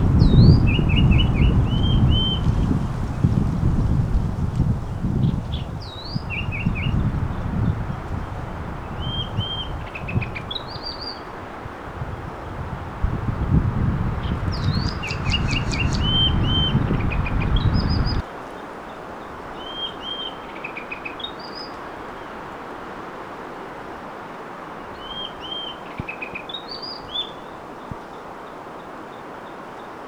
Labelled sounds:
Chestnut-vented Warbler (Curruca subcoerulea)
- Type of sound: call